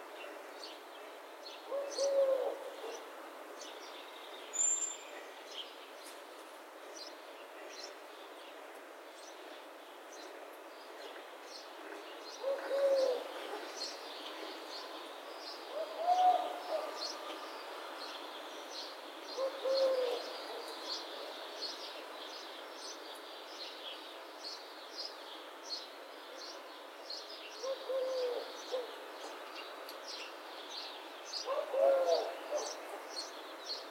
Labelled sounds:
Eurasian Collared Dove (Streptopelia decaocto)
- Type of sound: call